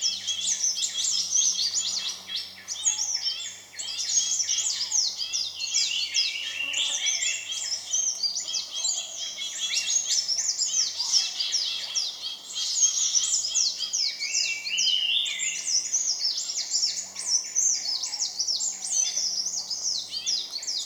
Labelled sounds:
Ruby-cheeked Sunbird (Chalcoparia singalensis)
- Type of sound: song